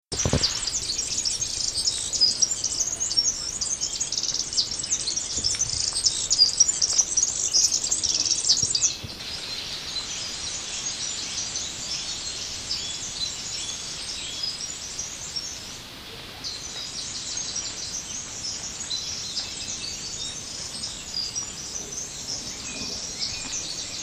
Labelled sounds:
European Serin (Serinus serinus)
- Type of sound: song
- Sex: male
- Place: Le Teich, Gironde, Aquitaine, France
- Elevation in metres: 0
- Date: 2013-06-14 10:00
- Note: Recording cut after the first loud song, when the bird was very close to us, and the second part when it was several metres away. It was singing loudly perched at tree top. Oak and pine trees, willows and aquatic vegetation in a delta